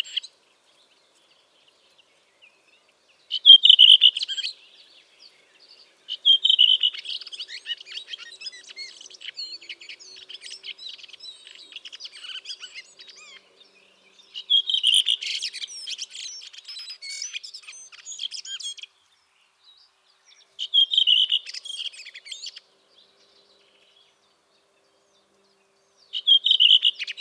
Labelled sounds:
Redwing (Turdus iliacus)
- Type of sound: song